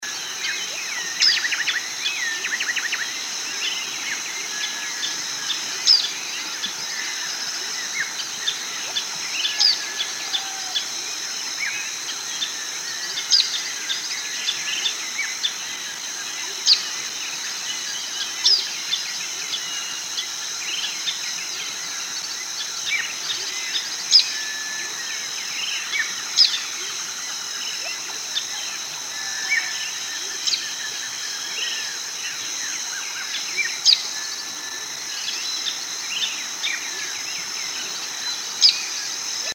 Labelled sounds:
Social Flycatcher (Myiozetetes similis)
- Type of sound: call
- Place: Reserva Extrativista Alto Juruá. Foz do Breu, Brazil
- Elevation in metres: 240
- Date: 1999-10-01 05:53
- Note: Open area behind settlement